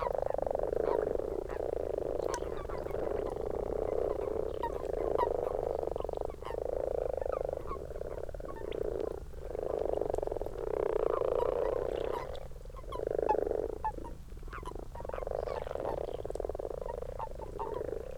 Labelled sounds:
Common Frog (Rana temporaria)
- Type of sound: advertisement call